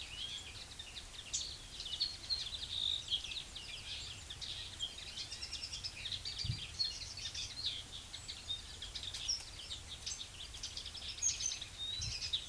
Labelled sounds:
Great Tit (Parus major)
- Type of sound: call